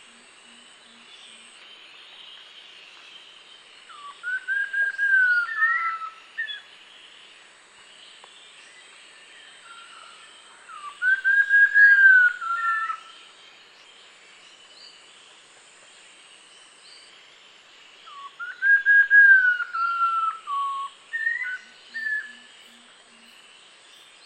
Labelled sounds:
Black-throated Wren-Babbler (Turdinus atrigularis)
- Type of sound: song